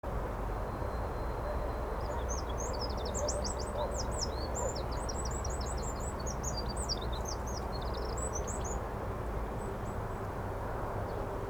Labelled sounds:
Eurasian Wren (Troglodytes troglodytes)
- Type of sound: song
- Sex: male
- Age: adult
- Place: Cheboksary, Gorod Cheboksary, Chuvashia, Russian Federation
- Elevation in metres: 150
- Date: 2020-04-10 13:00